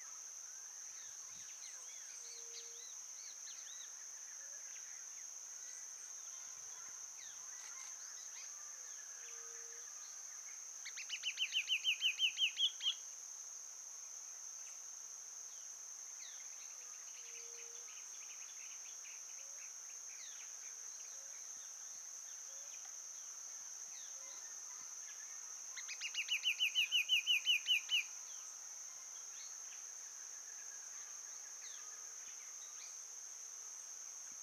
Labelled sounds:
Green-backed Becard (Pachyramphus viridis)